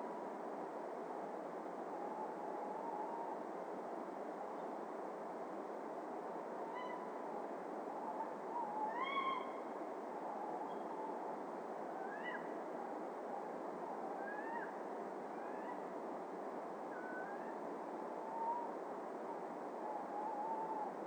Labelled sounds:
Tawny Owl (Strix aluco)
- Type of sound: call